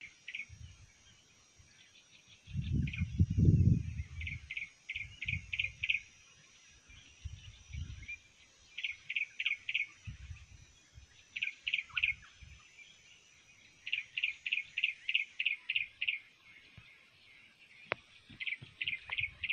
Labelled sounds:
Yellow-breasted Apalis (Apalis flavida)
- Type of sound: song
- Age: adult
- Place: Mandegee farm, oloitoktok, Kenya
- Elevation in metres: 1500
- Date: 2020-11-11 10:28
- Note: bird foraging while moving between branches